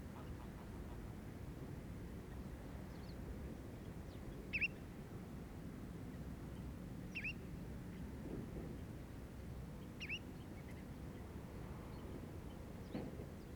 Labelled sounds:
Spotted Redshank (Tringa erythropus)
- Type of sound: call
- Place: Gmina Rydzyna (near Dąbcze), leszczyński, Wielkopolskie, Poland
- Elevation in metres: 90
- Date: 2019-08-28 06:50